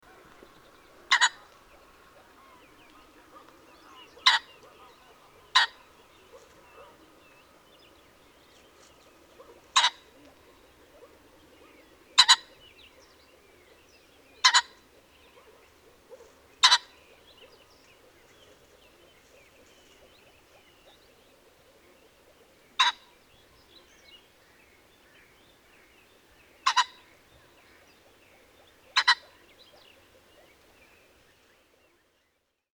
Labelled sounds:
Common Pheasant (Phasianus colchicus)
- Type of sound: call
- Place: Ryholm, Västergötland, Sweden
- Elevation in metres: 90
- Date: 2013-05-07 21:59